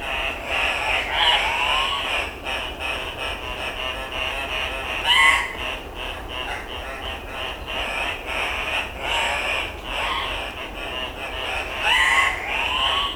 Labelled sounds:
Andean Cock-of-the-rock (Rupicola peruvianus)